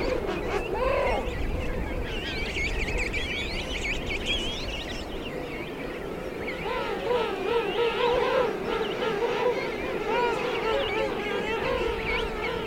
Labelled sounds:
King Penguin (Aptenodytes patagonicus)